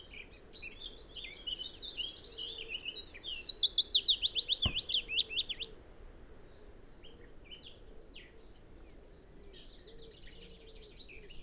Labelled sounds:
Willow Warbler (Phylloscopus trochilus)
- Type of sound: song
- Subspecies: trochilus
- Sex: male
- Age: adult
- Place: Ryedale District (near West Lutton), North Yorkshire, England, United Kingdom
- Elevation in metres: 90
- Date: 2022-05-18 06:15